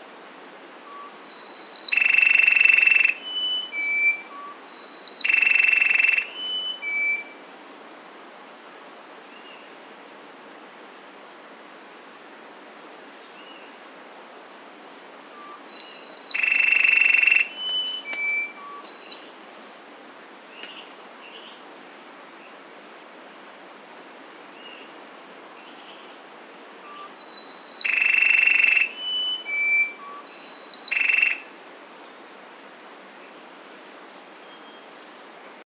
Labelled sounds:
Chestnut-breasted Wren (Cyphorhinus thoracicus)
- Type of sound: song